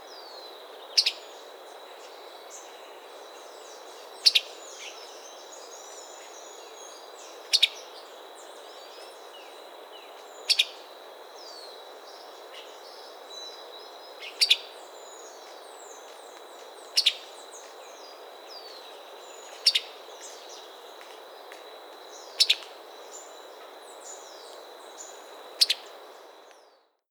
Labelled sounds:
Summer Tanager (Piranga rubra)
- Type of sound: call
- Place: Otun Quimbaya, Pereira, Risaralda, Colombia
- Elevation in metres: 1900
- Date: 2018-11-11 08:00